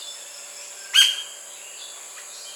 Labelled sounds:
Laced Woodpecker (Picus vittatus)
- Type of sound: call
- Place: Kranji Marshes, Singapore
- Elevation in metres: 10
- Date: 2020-04-06 09:32